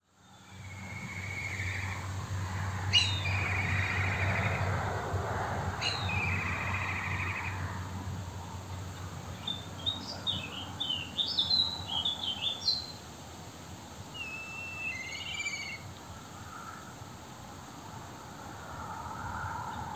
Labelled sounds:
Black Kite (Milvus migrans)
- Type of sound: song
- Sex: male
- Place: Cuenca Alta del Manzanares (near Manzanares el Real), Madrid, Comunidad de Madrid, Spain
- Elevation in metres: 900
- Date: 2020-07-22 11:15
- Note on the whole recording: Grabado en bosque de ribera